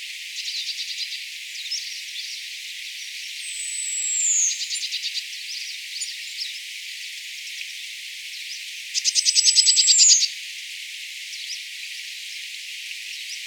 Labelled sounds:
Willow Tit (Poecile montanus)